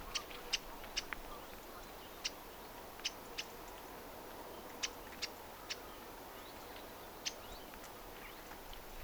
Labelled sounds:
Cetti's Warbler (Cettia cetti)
- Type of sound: call
- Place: Otmoor RSPB, Oxfordshire, England, United Kingdom
- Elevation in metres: 60
- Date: 2021-10-01 18:24